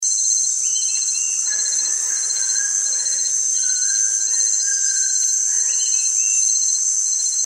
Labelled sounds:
Tiny Tyrant-Manakin (Tyranneutes virescens)
- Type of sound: song
- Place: Presidente Figueiredo. Road off BR-174 at km 85, Brazil
- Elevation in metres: 120
- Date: 2008-08-01 17:58